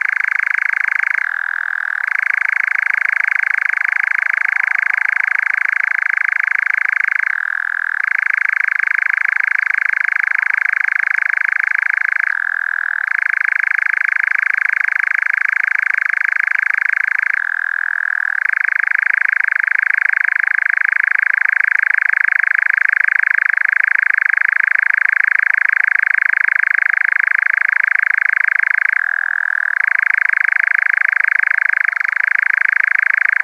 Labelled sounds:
European Nightjar (Caprimulgus europaeus)
- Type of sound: churring